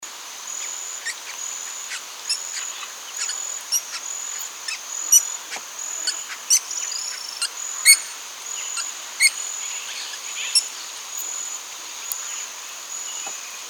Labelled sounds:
White-fronted Woodpecker (Melanerpes cactorum)
- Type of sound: call
- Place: Pousada Caiman, Miranda, MS, Brazil
- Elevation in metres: 120
- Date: 2006-07-03 11:00